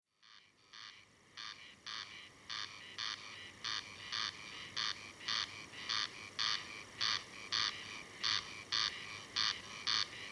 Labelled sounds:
Corn Crake (Crex crex)
- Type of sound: song
- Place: Saarijärvi, Central Finland, Finland
- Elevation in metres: 120
- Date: 2007-07-13 06:00